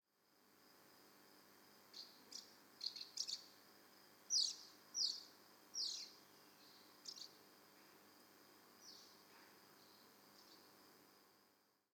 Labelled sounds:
Common House Martin (Delichon urbicum)
- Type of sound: nocturnal flight call
- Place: El Baix Camp (near Riudecols), Tarragona, Catalunya, Spain
- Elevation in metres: 320
- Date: 2021-09-13 23:30